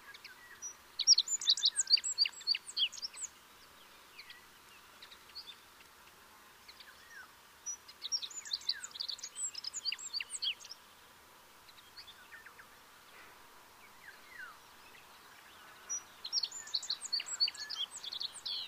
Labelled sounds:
Rock Bunting (Emberiza cia)
- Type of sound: song